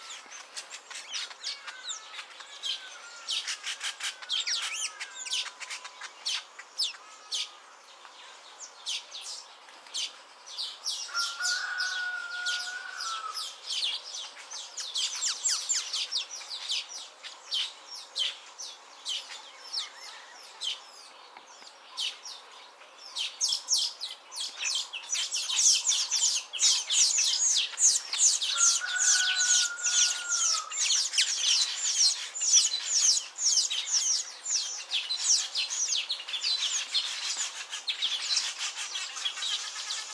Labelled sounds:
Cape Weaver (Ploceus capensis)